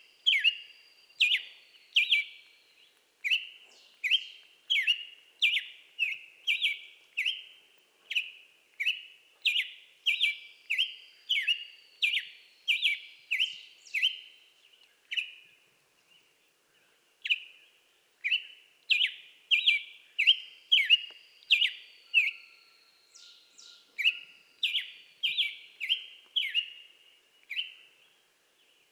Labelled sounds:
Hepatic Tanager (Piranga hepatica)
- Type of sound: song